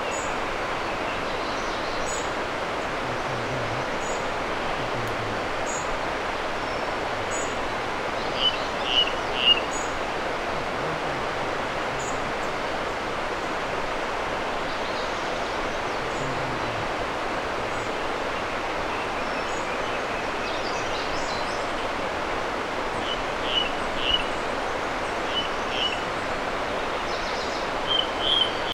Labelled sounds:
Sichuan Bush Warbler (Locustella chengi)
- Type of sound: song